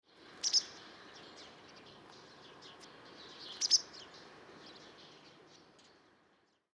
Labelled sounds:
White Wagtail (Motacilla alba)
- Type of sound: call
- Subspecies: personata
- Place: Babolsar, Mazandaran Province, Iran
- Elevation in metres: -20
- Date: 2017-04-17 07:03